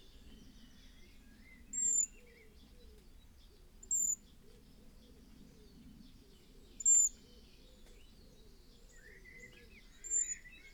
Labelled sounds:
Eurasian Treecreeper (Certhia familiaris)
- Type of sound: call